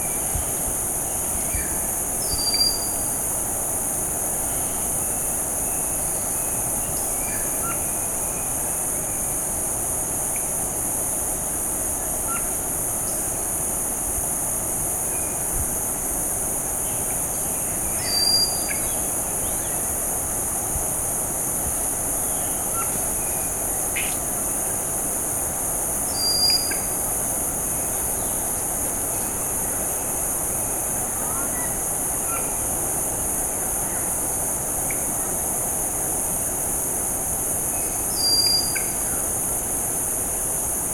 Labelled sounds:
Brown-winged Starling (Aplonis grandis)
- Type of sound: call
- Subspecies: grandis
- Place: East Coast drainage, Autonomous Region of Bougainville, Papua New Guinea
- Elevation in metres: 200
- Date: 2014-02-26 09:00
- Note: This species was noted from prominent perch uttering the high pitched call (4x in this recording.)